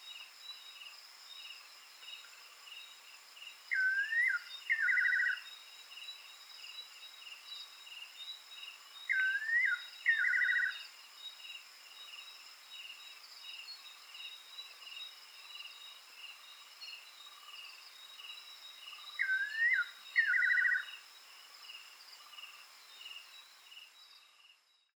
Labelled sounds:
Black-shouldered Nightjar (Caprimulgus nigriscapularis)
- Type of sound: song